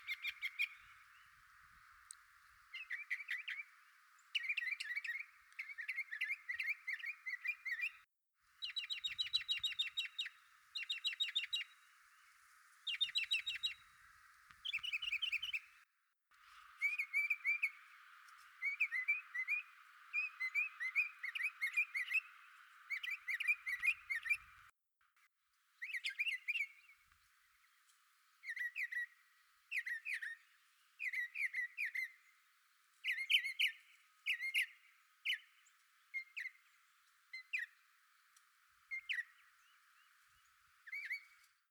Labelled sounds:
Northern Mockingbird (Mimus polyglottos)
- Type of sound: Mimic, song
- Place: Nashville, Davidson County, Tennessee, United States
- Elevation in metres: 160
- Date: 2014-03-11 16:00
- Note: Recording edited only to remove background noise. Habitat: Bare snag of deciduous tree 20ft above ground. Behavior: Perched sedentary while singing. Plumage: Basic Adult- age not determinable